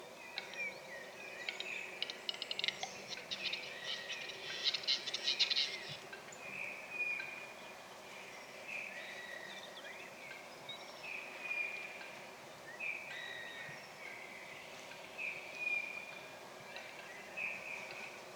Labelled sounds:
Western Capercaillie (Tetrao urogallus)
- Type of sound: lek, several males fighting, song
- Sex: male
- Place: Bellefontaine, Jura, Bourgogne-Franche-Comté, France
- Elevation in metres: 1100
- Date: 2021-04-23 07:00